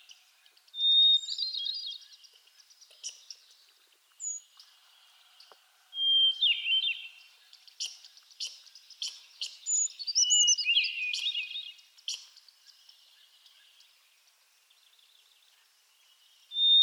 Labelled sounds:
Hermit Thrush (Catharus guttatus)
- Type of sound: song